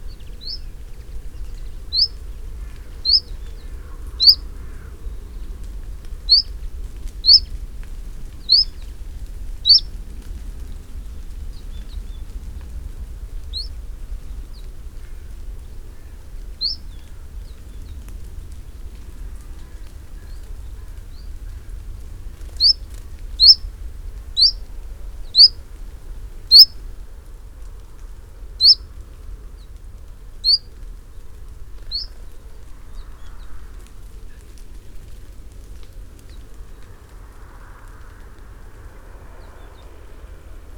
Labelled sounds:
Willow Warbler (Phylloscopus trochilus)
- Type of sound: call
- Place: Ryedale District (near Helperthorpe), North Yorkshire, England, United Kingdom
- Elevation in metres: 80
- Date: 2011-09-18 08:08